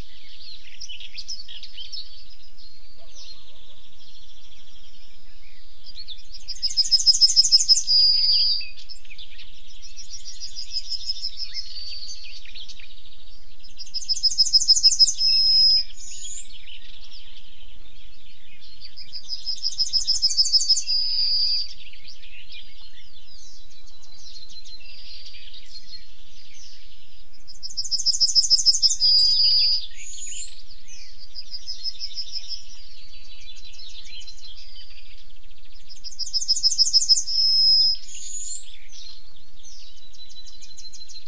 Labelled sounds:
Yellowhammer (Emberiza citrinella)
- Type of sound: song